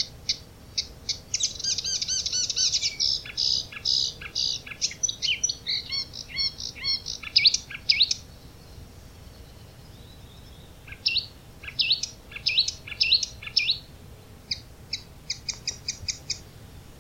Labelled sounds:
Marsh Warbler (Acrocephalus palustris)
- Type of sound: song